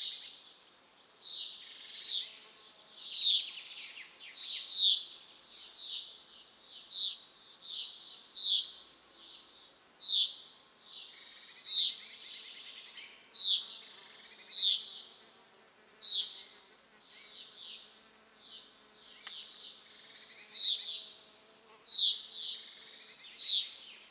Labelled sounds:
Common Chaffinch (Fringilla coelebs)
- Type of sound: call